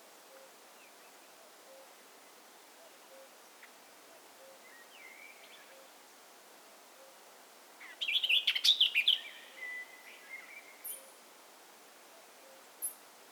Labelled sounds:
Hume's Whitethroat (Curruca althaea)
- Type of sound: song